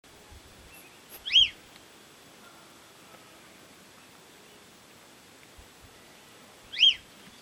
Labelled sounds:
Lesser Elaenia (Elaenia chiriquensis)
- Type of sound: song
- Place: Caldas Novas, Goiás, Trilha do paredão PESCAN, Brazil
- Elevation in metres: 750
- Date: 2017-10-27 14:32